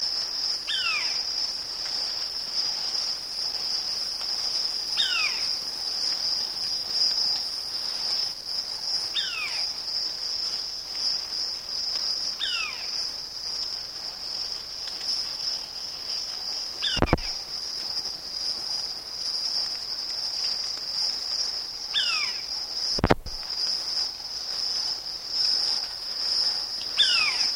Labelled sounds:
Bar-bellied Pitta (Hydrornis elliotii)
- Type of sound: call
- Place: Vu Qang, Ha Tinh Province, Vietnam
- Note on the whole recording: Previously published on AVoCet as AV5471. Certainty: 1. ID determined by: seen but name on narration cut off [Ed.: good match to other FRL P. elliotti]. GPS: Threatened Birds of Asia